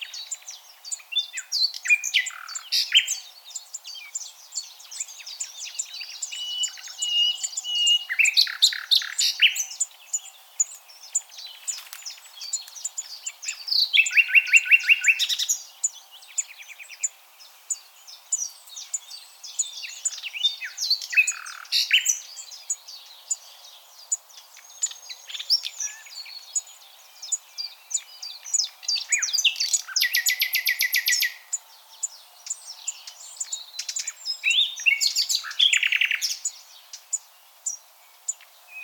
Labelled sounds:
Dunnock (Prunella modularis)
- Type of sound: call